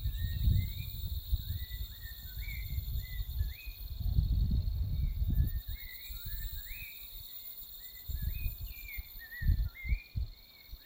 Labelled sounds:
Abbott's Babbler (Malacocincla abbotti)